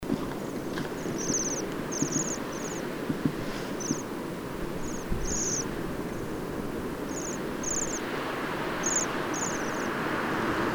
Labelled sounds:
Bohemian Waxwing (Bombycilla garrulus)
- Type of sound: call
- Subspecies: garrulus
- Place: Poland Kruklanki (near Gmina Kruklanki), Giżycko County, Warminsko-Mazurskie, Poland
- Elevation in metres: 170
- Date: 2013-03-01 15:45